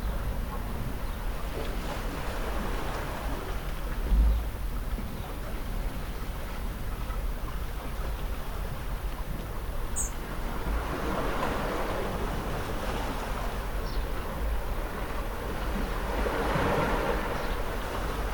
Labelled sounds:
Mediterranean Flycatcher (Muscicapa tyrrhenica)
- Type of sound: call